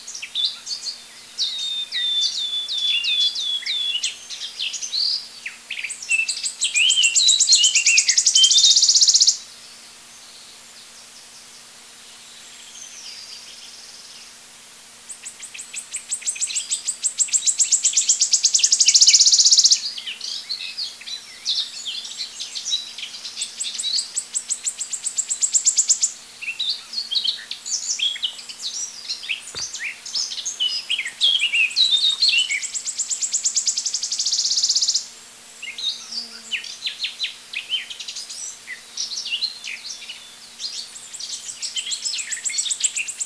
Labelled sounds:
Eurasian Blackcap (Sylvia atricapilla)
- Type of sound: song